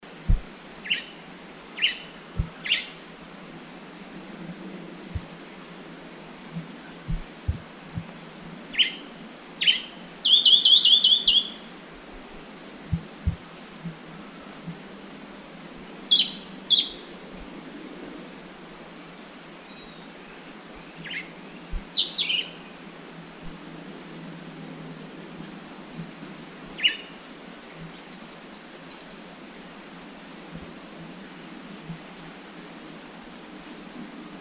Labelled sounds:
Yellow-legged Thrush (Turdus flavipes)
- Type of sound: song
- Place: APA Capivari Monos, São Paulo, SP, Brazil
- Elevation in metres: 700
- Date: 2010-09-20 05:30